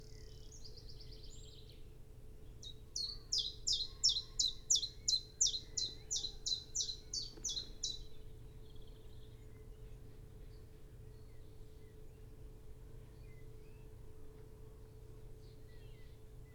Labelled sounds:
Common Chiffchaff (Phylloscopus collybita)
- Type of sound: song
- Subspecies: collybita
- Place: Ryedale District, (near West Lutton), North Yorkshire, England, United Kingdom
- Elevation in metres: 100
- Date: 2019-04-14 07:09